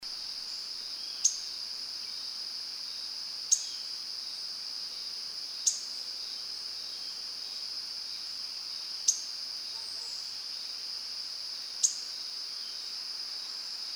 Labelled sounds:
Indigo Bunting (Passerina cyanea)
- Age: juvenile
- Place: Elkins Park, PA, United States
- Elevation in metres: 60
- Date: 2015-08-15 06:30